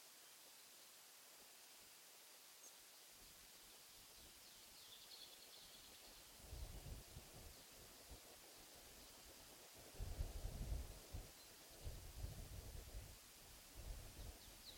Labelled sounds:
Semicollared Flycatcher (Ficedula semitorquata)
- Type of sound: song